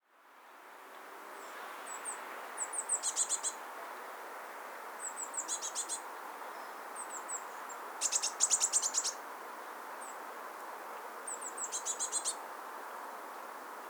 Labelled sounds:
Eurasian Blue Tit (Cyanistes caeruleus)
- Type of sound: alarm call, call, song
- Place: Ardetzenberg, Feldkirch, Vorarlberg, Austria
- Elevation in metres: 550
- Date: 2022-01-22 15:45